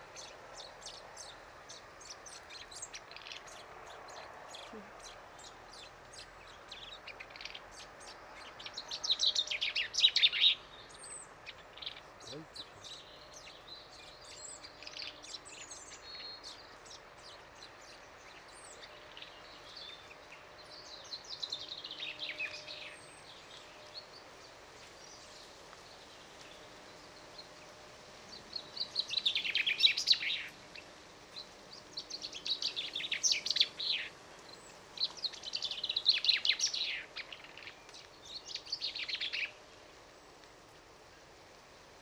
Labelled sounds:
Common Chaffinch (Fringilla coelebs)
- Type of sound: song